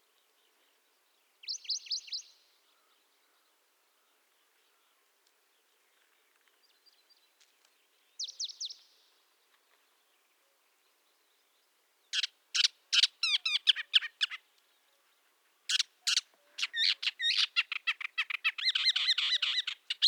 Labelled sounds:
Thick-billed Warbler (Arundinax aedon)
- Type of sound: song